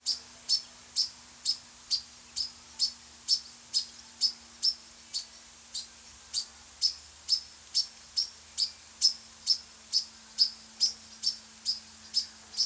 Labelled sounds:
European Pied Flycatcher (Ficedula hypoleuca)
- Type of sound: call, flight call
- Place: Langgewann, Heidelberg, Baden-Württemberg, DE, Germany
- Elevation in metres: 110
- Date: 2022-08-30 07:40